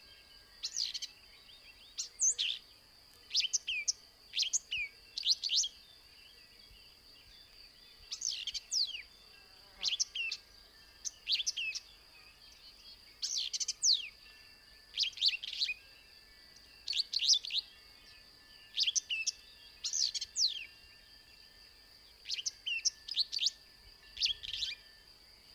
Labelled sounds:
Whinchat (Saxicola rubetra)
- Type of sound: song